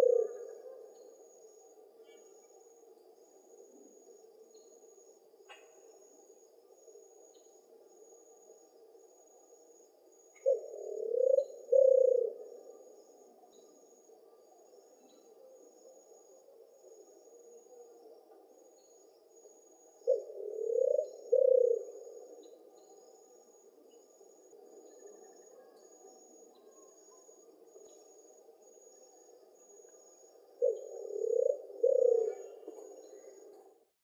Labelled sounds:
White-crowned Pigeon (Patagioenas leucocephala)
- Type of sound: song